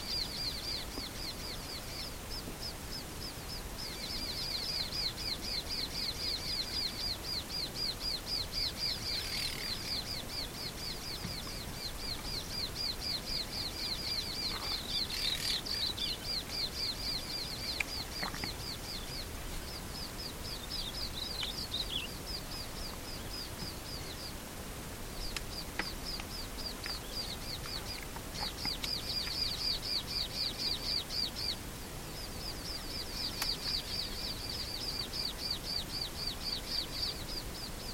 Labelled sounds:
Rufous-eared Warbler (Malcorus pectoralis)
- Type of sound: aggressive interaction between three birds